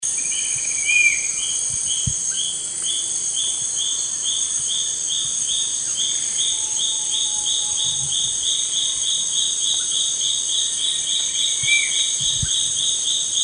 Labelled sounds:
Spot-winged Antshrike (Pygiptila stellaris)
- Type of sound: song
- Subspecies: maculipennis
- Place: Orellana: 'Tiputini Biodiversity Station', Ecuador
- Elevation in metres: 235
- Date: 2003-04-14 15:50